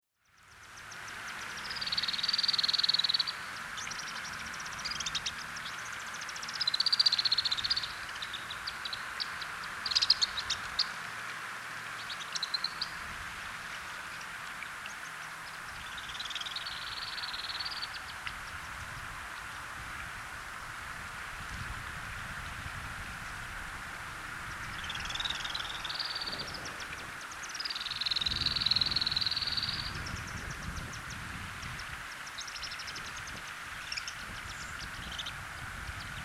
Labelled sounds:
Chestnut-winged Cinclodes (Cinclodes albidiventris)
- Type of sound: call, song
- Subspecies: heterurus
- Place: Pico El Aguila area, Merida, Venezuela
- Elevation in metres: 4000
- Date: 2007-08-09 09:00